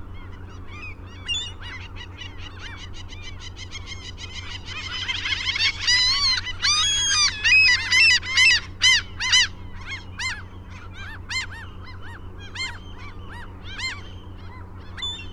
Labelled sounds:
Common Gull (Larus canus)